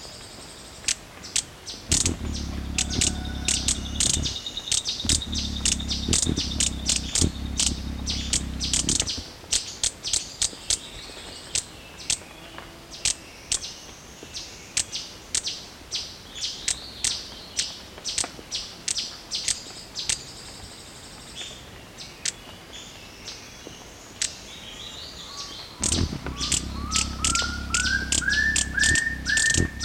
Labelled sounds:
Speckled Hummingbird (Adelomyia melanogenys)
- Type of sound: call